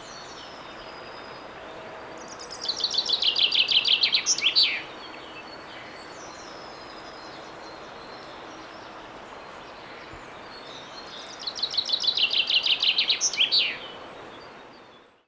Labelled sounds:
Common Chaffinch (Fringilla coelebs)
- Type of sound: song